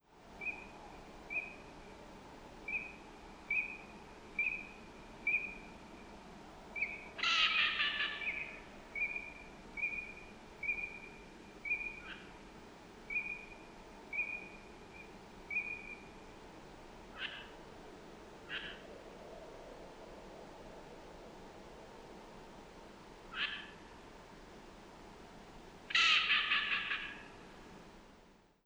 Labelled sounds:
Eurasian Teal (Anas crecca)
- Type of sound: call
- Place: Skärjavan, Rönnholm, Nordmaling Municipality, Västerbottens län, Sweden
- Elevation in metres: 10
- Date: 2021-04-24 07:00